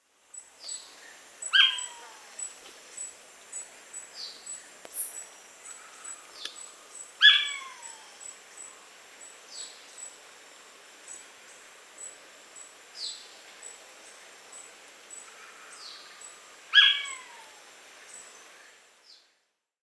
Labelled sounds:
Blue-headed Pitta (Hydrornis baudii)
- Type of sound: call
- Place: near Borneo Rainforest Lodge, Danum Valley, Sabah, Malaysia
- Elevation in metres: 180
- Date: 2015-07-24 17:00